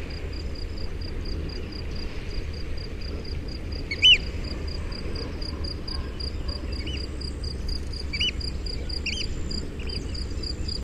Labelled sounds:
Eurasian Oystercatcher (Haematopus ostralegus)
- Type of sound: flight call